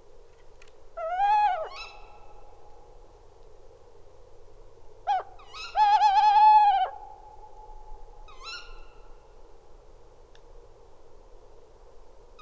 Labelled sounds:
Tawny Owl (Strix aluco)